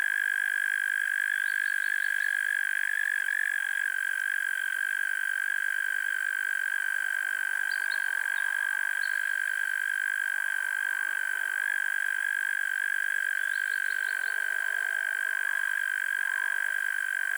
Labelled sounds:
European mole cricket (Gryllotalpa gryllotalpa)
- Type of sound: song